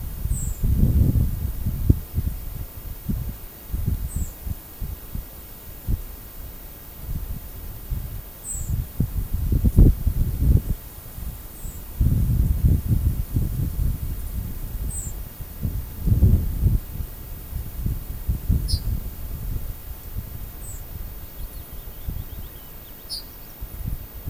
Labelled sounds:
Yellowhammer (Emberiza citrinella)
- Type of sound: call
- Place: Emsland (near Haren), Lower Saxony, Germany
- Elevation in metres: 20
- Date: 2023-05-27 11:19
- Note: Identified with the help of Francesco Barberini. Thanks a lot!